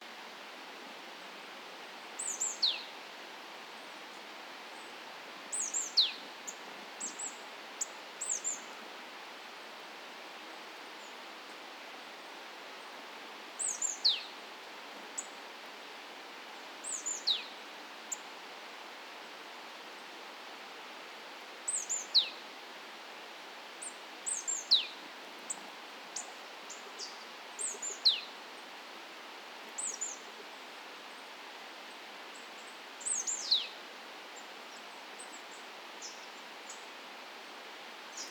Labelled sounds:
Great Tit (Parus major)
- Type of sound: call, imitation
- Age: adult
- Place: Gemeinde Schlins (near Schlins), Feldkirch, Vorarlberg, Austria
- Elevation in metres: 550
- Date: 2021-01-31 15:30
- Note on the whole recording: forest edge near houses, in small spruce trees, other individuals of Great Tit present, also Marsh Tit (0:26) and Blue Tit, ~5m distance, ZOOM H4n Pro + Rode NTG1, Audacity Highpass Filter 300Hz 48db